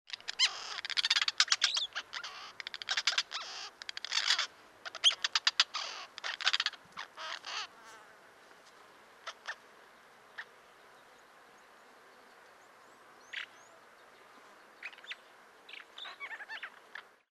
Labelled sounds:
White-crowned Starling (Lamprotornis albicapillus)
- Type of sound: call
- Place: Liben plain, Ethiopia
- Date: 2015-12-13 11:00